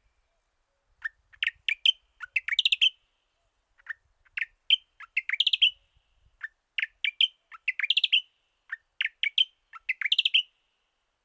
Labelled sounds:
Gray's Grasshopper Warbler (Helopsaltes fasciolatus)
- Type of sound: song